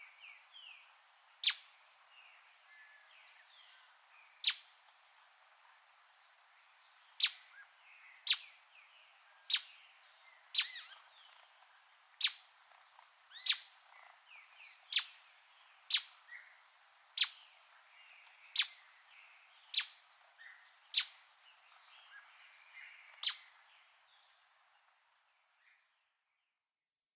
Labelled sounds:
Buff-browed Foliage-gleaner (Syndactyla rufosuperciliata)
- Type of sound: call
- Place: Caraca Monastery, Minas Gerais, Brazil
- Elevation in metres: 800
- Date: 2016-09-21 11:00